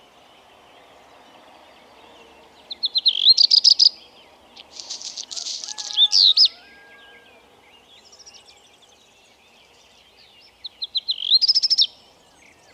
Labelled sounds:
Black Redstart (Phoenicurus ochruros)
- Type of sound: song